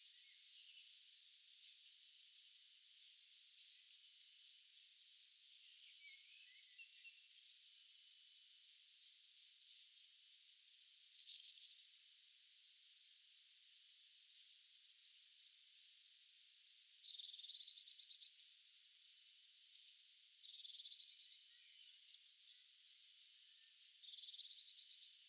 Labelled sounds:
Common Blackbird (Turdus merula)
- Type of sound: song
- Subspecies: merula
- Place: Labyrinthe du Jardin des Plantes, Paris, Île-de-France, France
- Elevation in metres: 60
- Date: 2019-04-13 10:30
- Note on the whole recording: Bird singing from a tree